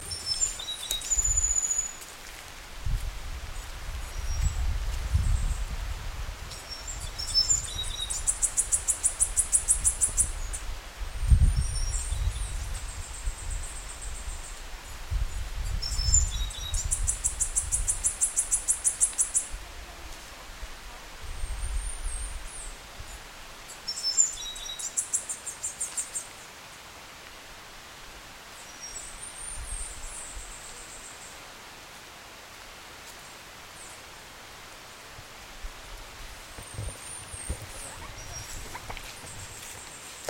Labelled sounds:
Slate-colored Seedeater (Sporophila schistacea)
- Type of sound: song
- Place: Salto Velo de Novia, Alejandría, Antioquia, Colombia
- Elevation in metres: 1600
- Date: 2015-10-31 9:43